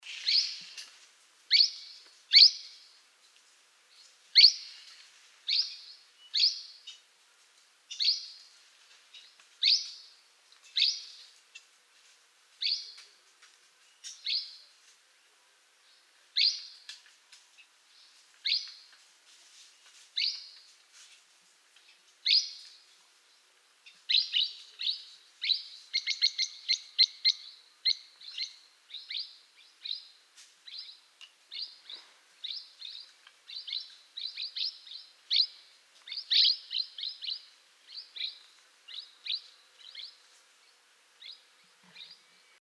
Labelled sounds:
Mexican Parrotlet (Forpus cyanopygius)
- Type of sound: call
- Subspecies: cyanopygius
- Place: Cañón Cieneguilla, Alamos, Sonora, MX, Mexico
- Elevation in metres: 500
- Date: 2014-12-17 07:30